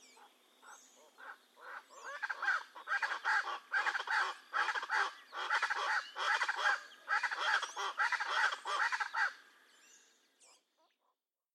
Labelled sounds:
Speckled Chachalaca (Ortalis guttata)
- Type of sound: call